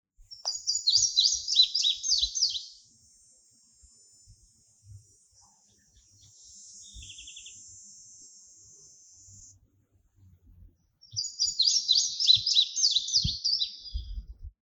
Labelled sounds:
Indigo Bunting (Passerina cyanea)
- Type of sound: song
- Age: adult
- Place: Hamilton, Hamilton Division, Ontario, Canada
- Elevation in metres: 150
- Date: 2020-07-25 11:00
- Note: Some noise reduction applied